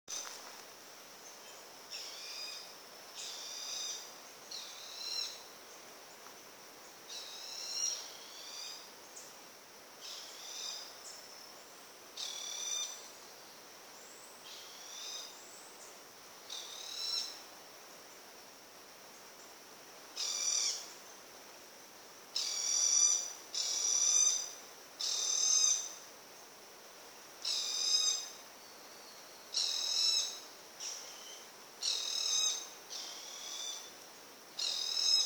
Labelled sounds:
Boat-billed Flycatcher (Megarynchus pitangua)
- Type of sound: call
- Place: Parque Arqueológico Ruinas de Copán, Copán Ruinas, Copán, Honduras
- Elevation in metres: 600
- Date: 2014-12-26 10:00
- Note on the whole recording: Two individuals vocalizing